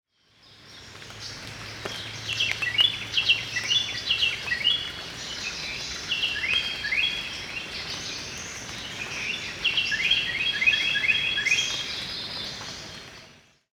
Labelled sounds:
Spotted Fantail (Rhipidura perlata)
- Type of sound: song
- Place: Mountain Lodge, Tawau Hills, Sabah, Borneo, Malaysia
- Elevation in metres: 700
- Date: 2019-09-07 15:00